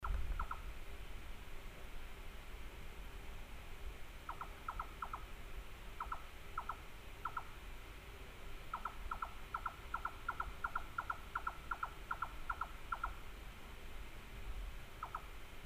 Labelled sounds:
Red-necked Nightjar (Caprimulgus ruficollis)
- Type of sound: song
- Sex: male
- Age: adult
- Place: Cinca Medio (near Monzón), Huesca, Aragón, Spain
- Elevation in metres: 360
- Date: 2021-06-05 22:30
- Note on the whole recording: Male singing in Pinus halepensis reforestation with Brachypodium pinnatum